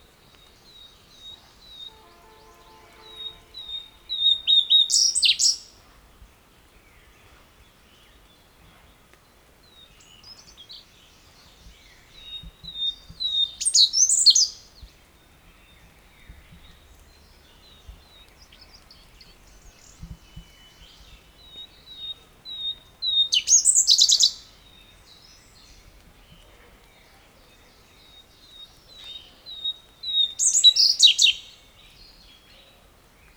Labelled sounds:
Indian Blue Robin (Larvivora brunnea)
- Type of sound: song